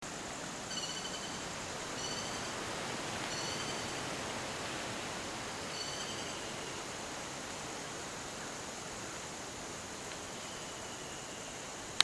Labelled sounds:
Crimson-backed Flameback (Chrysocolaptes stricklandi)
- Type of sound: call
- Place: Nilgala, Uva Province, Sri Lanka
- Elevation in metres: 170
- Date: 2013-10-19 12:30